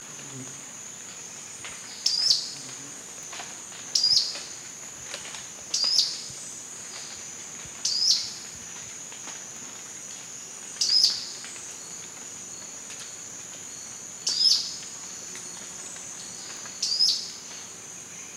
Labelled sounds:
Black-throated Antbird (Myrmophylax atrothorax)
- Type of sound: call
- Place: km 88 area, Bolivar, Venezuela
- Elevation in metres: 100
- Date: 2002-07-25 08:30
- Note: ID certainty 100%. (Archiv. tape 152 side B track 17 seq. A)